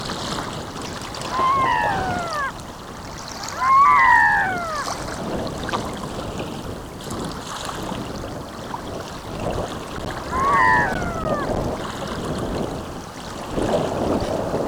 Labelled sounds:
Red-throated Loon (Gavia stellata)
- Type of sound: call
- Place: Eastern Region, Iceland
- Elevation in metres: 10
- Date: 2018-08-02 20:00